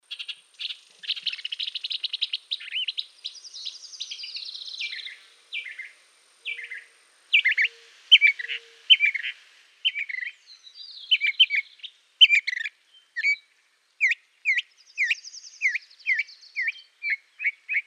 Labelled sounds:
Northern Mockingbird (Mimus polyglottos)
- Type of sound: song
- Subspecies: polyglottos
- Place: San Bernardino National Wildlife Refuge, Cochise County, Arizona, United States
- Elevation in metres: 1100
- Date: 2015-05-17 10:16